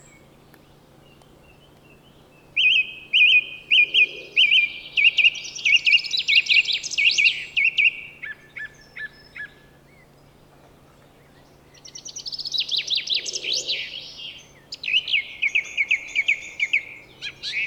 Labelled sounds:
Song Thrush (Turdus philomelos)
- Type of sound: song
- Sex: male
- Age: adult
- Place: Arrondissement de Sarlat-la-Canéda (near Marcillac-Saint-Quentin), Dordogne, Nouvelle-Aquitaine, France
- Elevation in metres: 220
- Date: 2023-05-19 08:00